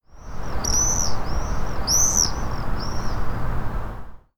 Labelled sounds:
Common Swift (Apus apus)
- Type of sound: flight call
- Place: Turin, Città Metropolitana di Torino, Piemonte, Italy
- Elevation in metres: 240
- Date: 2016-06-20 20:30